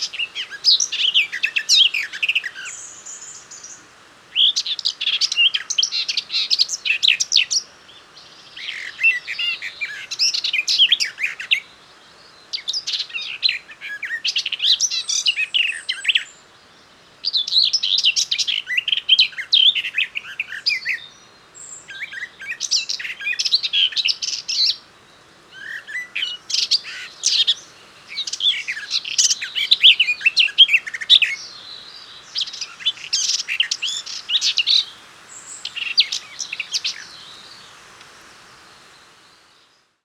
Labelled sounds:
Garden Warbler (Sylvia borin)
- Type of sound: song